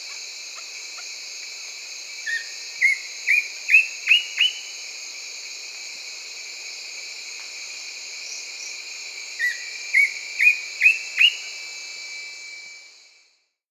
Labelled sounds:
Black Antbird (Cercomacroides serva)
- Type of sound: song